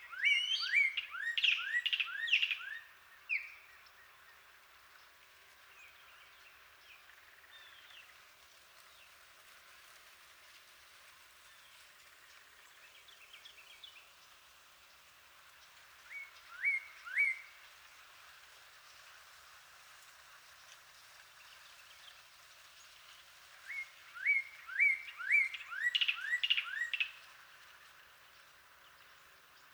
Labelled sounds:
Northern Cardinal (Cardinalis cardinalis)
- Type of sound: song